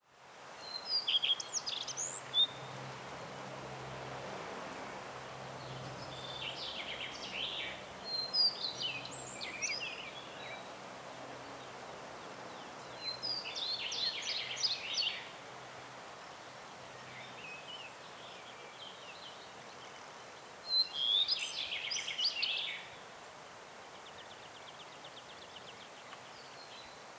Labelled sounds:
Common Redstart (Phoenicurus phoenicurus)
- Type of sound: song
- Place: Lavigerie, Cantal, Auvergne-Rhône-Alpes, France
- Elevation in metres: 1400
- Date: 2017-05-24 11:05